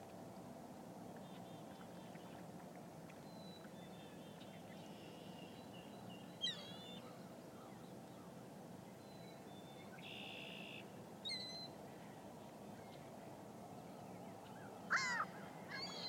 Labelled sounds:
Ring-billed Gull (Larus delawarensis)
- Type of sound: song